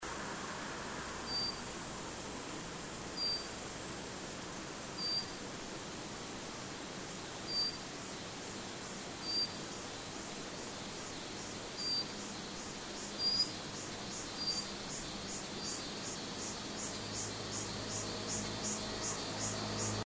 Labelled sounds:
Plumbeous Water Redstart (Phoenicurus fuliginosus)
- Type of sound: call
- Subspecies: affinis
- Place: Wulai District, New Taipei City, Taiwan
- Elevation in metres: 180
- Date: 2011-06-21 09:35
- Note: Given by a male individual perching on the electric wire